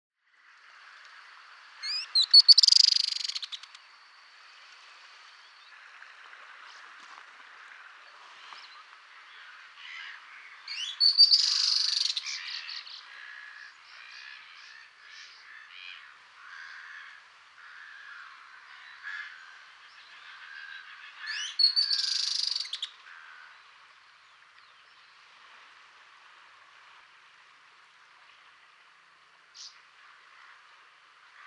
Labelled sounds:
Dark-bellied Cinclodes (Cinclodes patagonicus)
- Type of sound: song